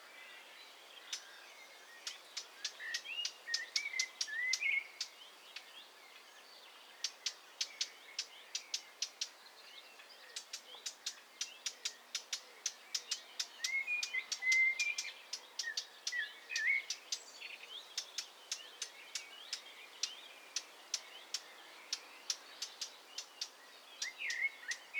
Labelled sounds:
Eurasian Blackcap (Sylvia atricapilla)
- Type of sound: call
- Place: Théville, Manche, Normandie, France
- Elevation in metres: 70
- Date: 2020-05-08 19:30